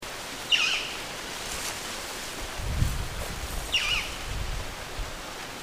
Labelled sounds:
Alexandrine Parakeet (Psittacula eupatria)
- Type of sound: call
- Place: West of Chauk along road to Mt Victoria, Myanmar
- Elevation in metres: 650
- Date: 2011-01-14 10:30